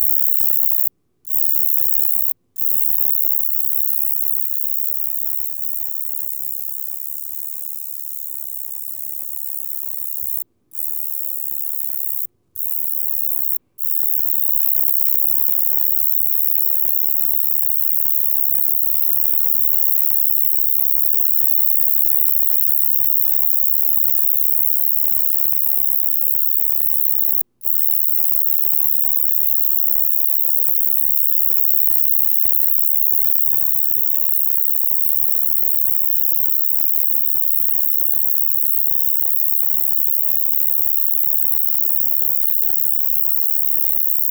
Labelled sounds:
Roesel’s Bush-cricket (Roeseliana roeselii)
- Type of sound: calling song